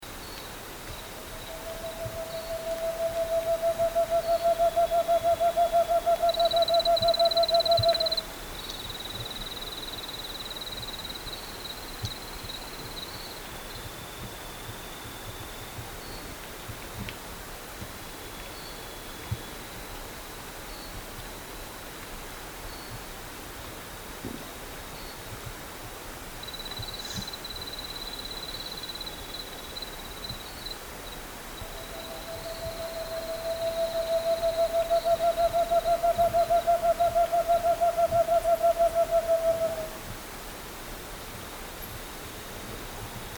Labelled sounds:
Cloud-forest Screech Owl (Megascops marshalli)
- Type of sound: song
- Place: Florida, Departamento de Santa Cruz, Bolivia
- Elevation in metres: 1900
- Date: 2018-02-24 05:30